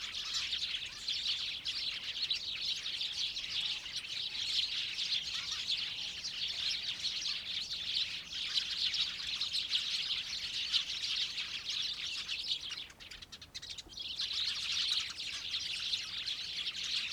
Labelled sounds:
Eurasian Tree Sparrow (Passer montanus)